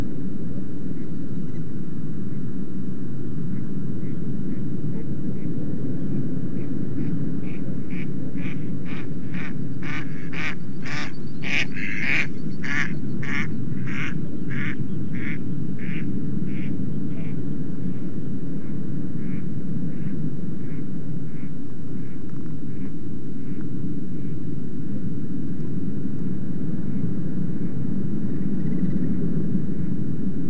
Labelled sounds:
Mallard (Anas platyrhynchos)
- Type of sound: nocturnal flight call
- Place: Tacumshane, Wexford, County Wexford, Ireland
- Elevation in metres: 0
- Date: 2022-03-13 03:00